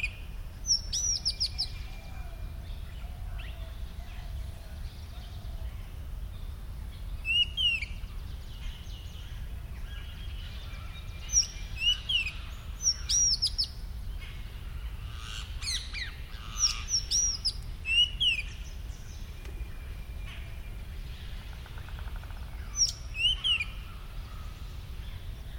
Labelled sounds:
Oriental Magpie-Robin (Copsychus saularis)
- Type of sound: song